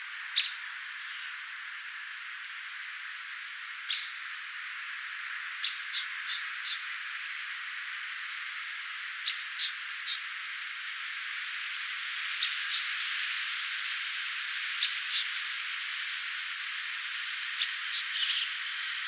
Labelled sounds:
Black-backed Puffback (Dryoscopus cubla)
- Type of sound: call
- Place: Research Flats on campus, University of Dar es salaam, Tanzania
- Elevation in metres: 100
- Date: 2018-10-27 18:27